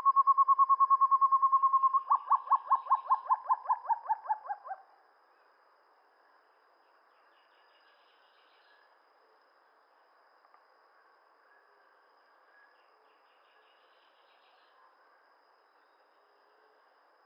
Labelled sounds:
Short-tailed Antthrush (Chamaeza campanisona)
- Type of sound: song